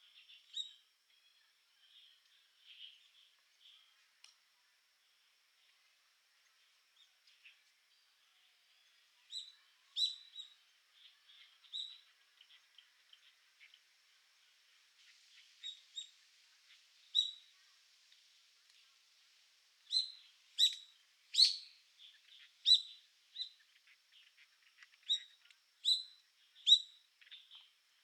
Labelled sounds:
Brown-eared Bulbul (Hypsipetes amaurotis)
- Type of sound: call